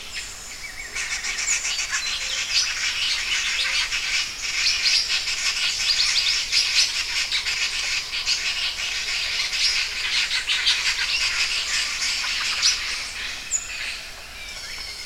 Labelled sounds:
Band-backed Wren (Campylorhynchus zonatus)
- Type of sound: song
- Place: Uxpanapa road, Vera Cruz, Mexico
- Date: 2001-03-18 07:00
- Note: ID certainty 90%. (Archiv. tape 124 side A track 5 seq. C)